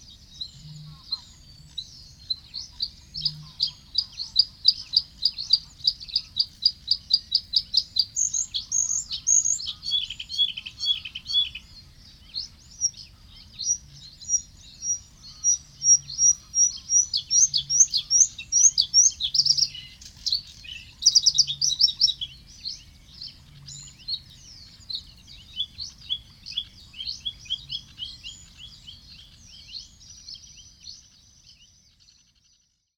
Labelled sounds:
Bluethroat (Luscinia svecica)
- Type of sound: song